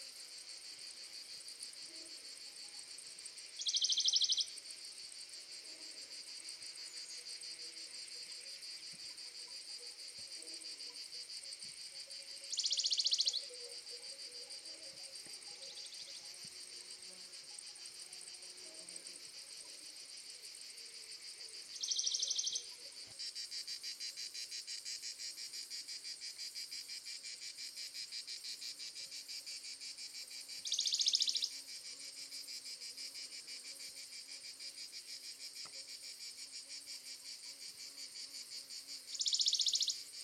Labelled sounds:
Western Bonelli's Warbler (Phylloscopus bonelli)
- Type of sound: song